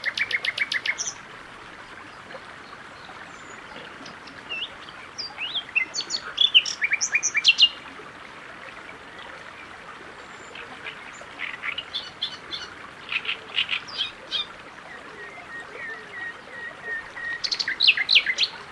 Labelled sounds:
Common Nightingale (Luscinia megarhynchos)
- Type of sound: song